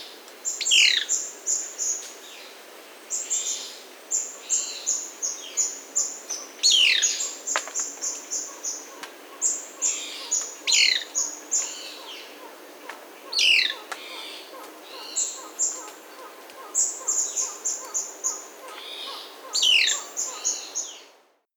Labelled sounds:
Golden-collared Manakin (Manacus vitellinus)
- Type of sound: call
- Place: Achiote Road, Colón, Panama
- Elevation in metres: 110
- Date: 2019-01-26 11:00